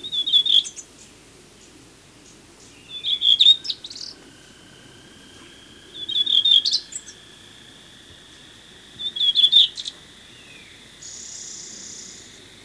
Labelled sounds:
Glossy-black Thrush (Turdus serranus)
- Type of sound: song